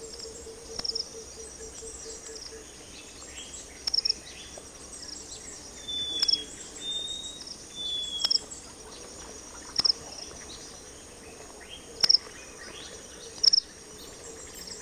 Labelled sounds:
Grey-headed Nigrita (Nigrita canicapillus)
- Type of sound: call